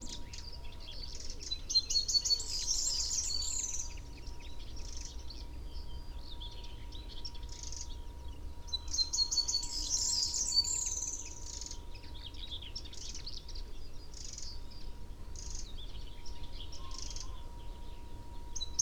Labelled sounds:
Corn Bunting (Emberiza calandra)
- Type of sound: song
- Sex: male
- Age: adult
- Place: Ryedale District, (near Helperthorpe), North Yorkshire, England, United Kingdom
- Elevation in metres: 90
- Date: 2021-07-01 06:07
- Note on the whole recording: Corn bunting song ... xlr SASS on tripod to Zoom H5 frontline mic ... not edited ... background noise